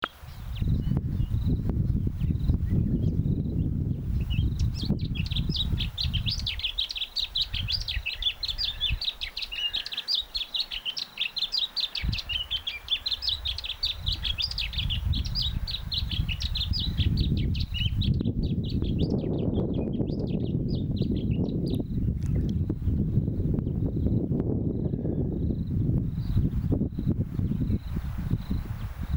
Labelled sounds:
Orange River White-eye (Zosterops pallidus)
- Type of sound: call
- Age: adult
- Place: Armika along Vetriver, Wesselsbron, Free State, South Africa
- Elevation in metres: 1300
- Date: 2019-10-22 10:30